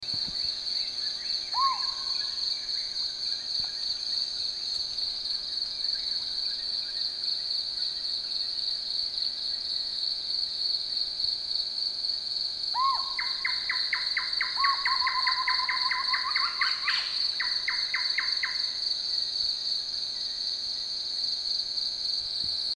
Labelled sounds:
Asian Barred Owlet (Glaucidium cuculoides)
- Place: Prey Srorng Community Forest, Oddar Meanchey Province, Cambodia
- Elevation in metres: 60
- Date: 2010-11-19 06:10
- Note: probably same individual as XC88291